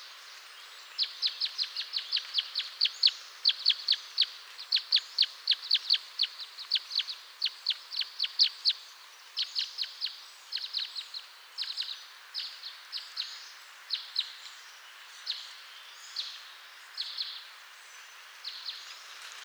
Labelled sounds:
Red Crossbill (Loxia curvirostra)
- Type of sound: call